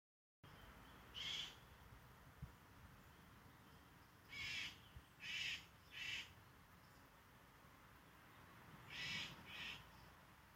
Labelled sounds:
Eurasian Jay (Garrulus glandarius)
- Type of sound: call
- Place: Bibbiena Corsalone (near Corsalone), Provincia di Arezzo, Toscana, Italy
- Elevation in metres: 320
- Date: 2020-07-08 15:00